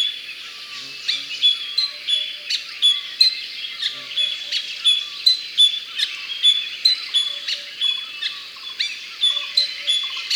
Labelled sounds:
Black Bulbul (Hypsipetes leucocephalus)